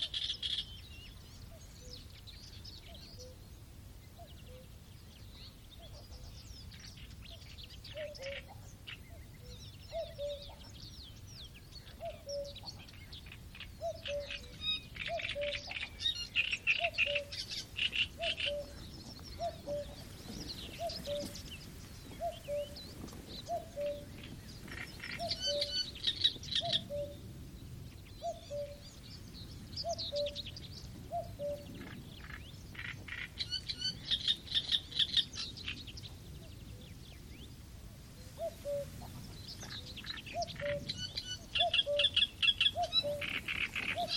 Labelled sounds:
Great Reed Warbler (Acrocephalus arundinaceus)
- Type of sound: song